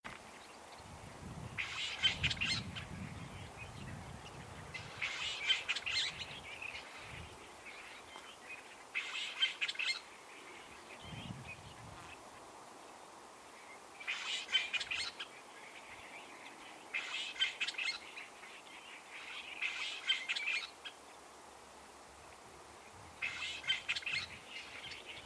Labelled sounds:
Cape Sugarbird (Promerops cafer)
- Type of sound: call
- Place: Grahamstown, Western District, Eastern Cape, South Africa
- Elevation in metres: 700
- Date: 2016-06-08 11:00
- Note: Birds seen calling from a hillside full of King Proteas